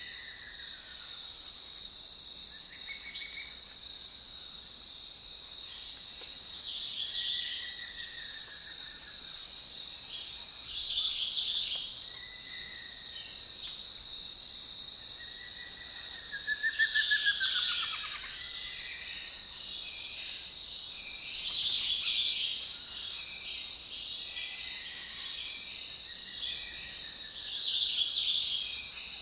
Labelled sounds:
Montane Woodcreeper (Lepidocolaptes lacrymiger)
- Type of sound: song
- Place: Colombia Parque Regional Barbas-Bremen, Filandia, Quindio. Sector Bremen-La Popa, Colombia
- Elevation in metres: 1800
- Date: 2007-11-07 05:55